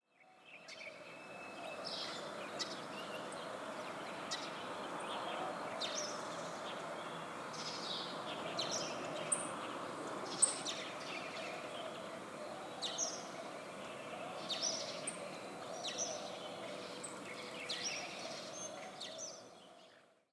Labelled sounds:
Tristram's Bunting (Emberiza tristrami)
- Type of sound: call, flight call
- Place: Tianlin Community, Shanghai, China
- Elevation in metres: 10
- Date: 2022-10-20 06:12